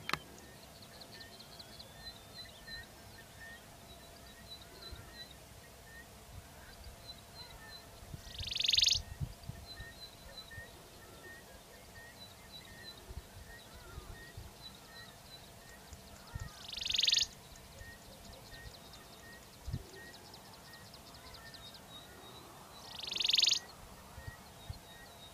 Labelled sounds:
Grey-backed Cisticola (Cisticola subruficapilla)
- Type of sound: call
- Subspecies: jamesi
- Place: Grahamstown, Western District, Eastern Cape, South Africa
- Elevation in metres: 320
- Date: 2015-10-18 07:30
- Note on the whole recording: Bird calling from a small shrub